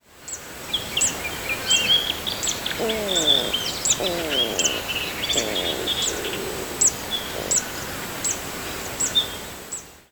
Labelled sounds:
Water Rail (Rallus aquaticus)
- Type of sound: call
- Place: Marjal dels Moros (Sagunt), Valencia, Comunidad Valenciana, Spain
- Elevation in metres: 0
- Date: 2020-06-30 10:59